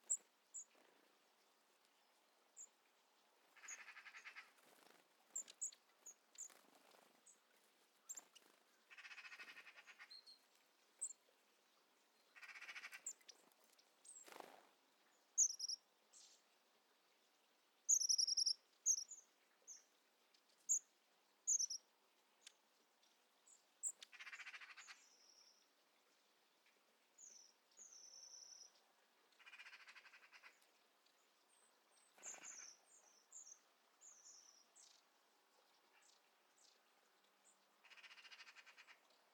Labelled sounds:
Long-tailed Tit (Aegithalos caudatus)